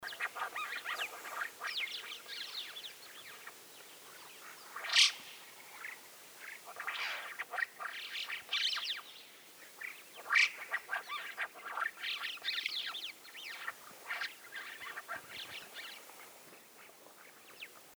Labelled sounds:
Alpine Chough (Pyrrhocorax graculus)
- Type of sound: song
- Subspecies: graculus
- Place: Oukaimeden, Al Haouz, Marrakech-Safi, Morocco
- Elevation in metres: 2600
- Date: 2022-12-13 08:35